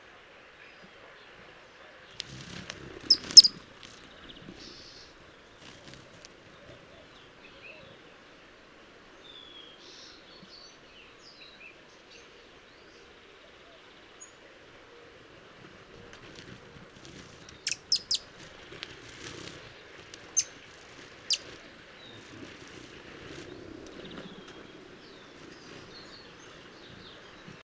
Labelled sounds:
Blue-throated Mountaingem (Lampornis clemenciae)